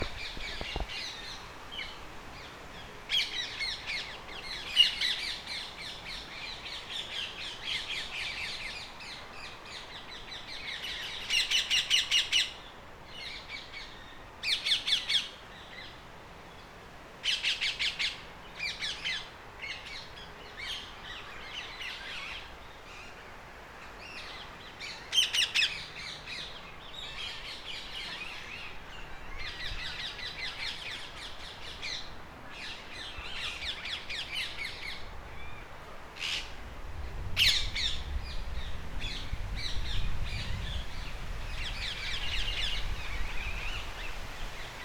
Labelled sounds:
Rose-ringed Parakeet (Psittacula krameri)
- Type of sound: call, flight call
- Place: Kreisfreie Stadt Speyer (near Speyer), Karlsruhe, Rheinland-Pfalz, Germany
- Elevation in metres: 100
- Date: 2021-06-12 17:40